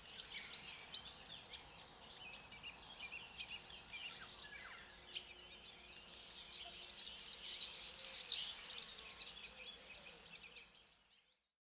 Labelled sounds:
Common Swift (Apus apus)
- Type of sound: flight call